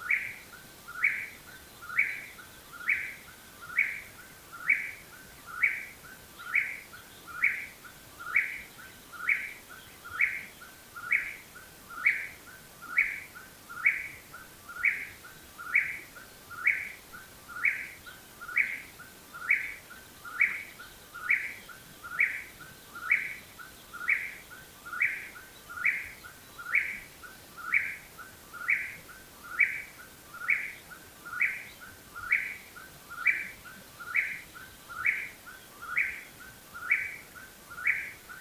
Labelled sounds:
Eastern Whip-poor-will (Antrostomus vociferus)
- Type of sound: song